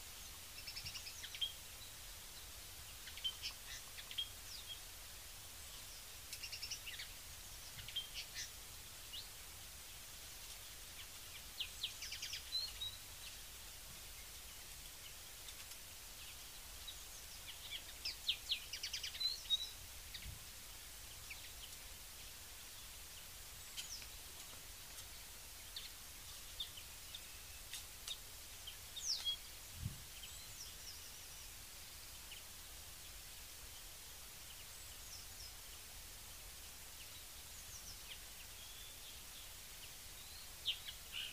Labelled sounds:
Common Linnet (Linaria cannabina)